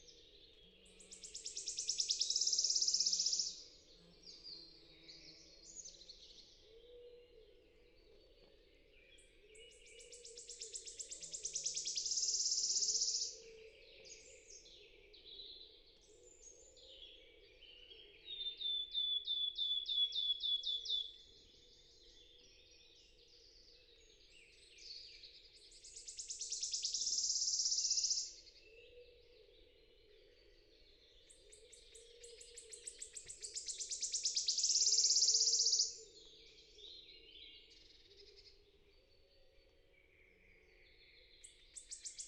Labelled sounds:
Wood Warbler (Phylloscopus sibilatrix)
- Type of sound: song
- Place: Kornamossens NR, Sweden
- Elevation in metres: 50
- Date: 2023-05-27 04:19
- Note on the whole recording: SNR 56dB(ISO/ITU). Obs på Artportalen